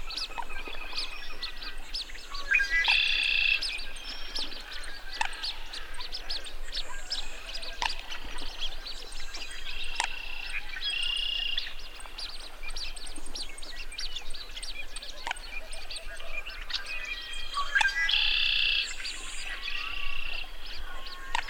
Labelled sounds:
Red-winged Blackbird (Agelaius phoeniceus)